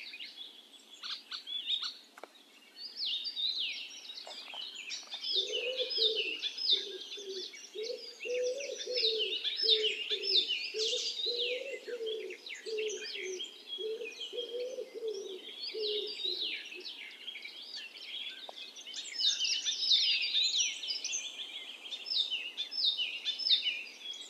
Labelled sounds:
Common Rosefinch (Carpodacus erythrinus)
- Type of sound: song